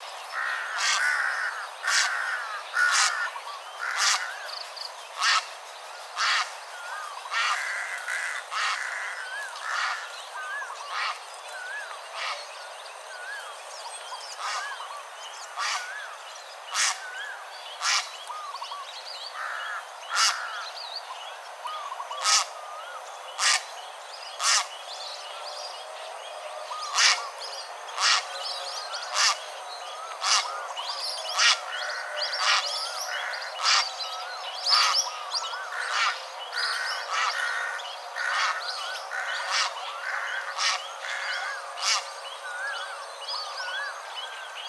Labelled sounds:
Purple Heron (Ardea purpurea)
- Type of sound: flight call
- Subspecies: manilensis
- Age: adult
- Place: Sai Noi, Sai Noi District, Nonthaburi, Thailand
- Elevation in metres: 0
- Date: 2024-02-27 07:39